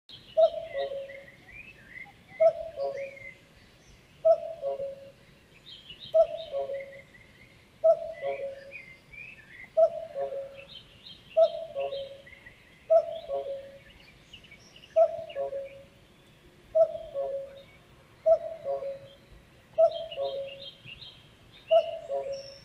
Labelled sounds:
Common Cuckoo (Cuculus canorus)
- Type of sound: song
- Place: Brandenburg (near Heidesee), Brandenburg, Germany
- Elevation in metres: 30
- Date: 2017-06-12 04:10